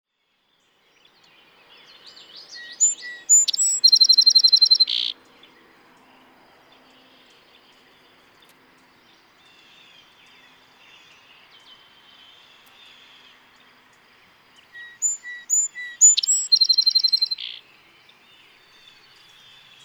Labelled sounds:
Song Sparrow (Melospiza melodia)
- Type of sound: song
- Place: Campton Forest Preserve, Kane County, Illinois, United States
- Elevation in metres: 260
- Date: 2020-06-04 06:46
- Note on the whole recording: Perched approximately twenty feet above ground, occasionally preening. Includes two cuts: the first is a little under two minutes and was stopped short to reposition so I was not recording directly into the sun; the second begins with the first song version, and then switches to a different version. The last song is a third version, after which the bird dropped down and stopped singing